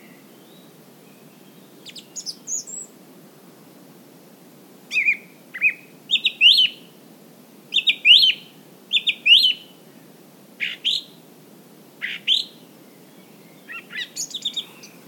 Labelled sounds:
Song Thrush (Turdus philomelos)
- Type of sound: song